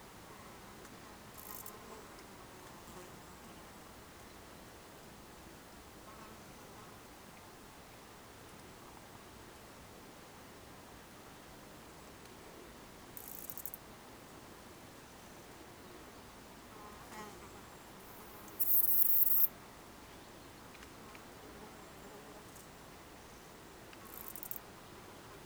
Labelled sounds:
Apennine Saddle Bush-cricket (Ephippiger perforatus)
- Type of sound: calling song